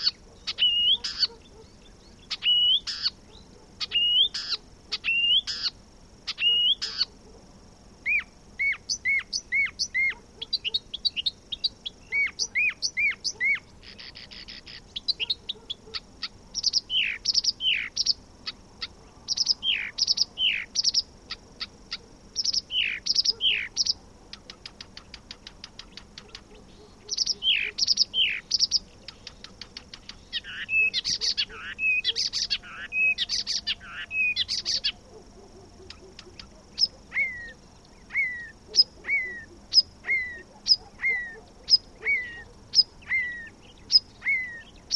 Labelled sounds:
Blyth's Reed Warbler (Acrocephalus dumetorum)
- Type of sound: song